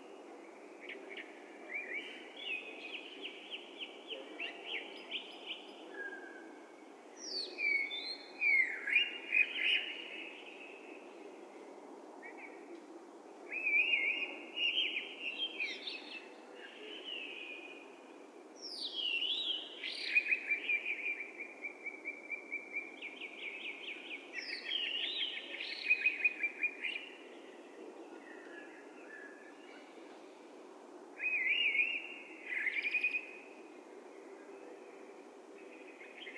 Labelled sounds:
Chinese Blackbird (Turdus mandarinus)
- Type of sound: dawn song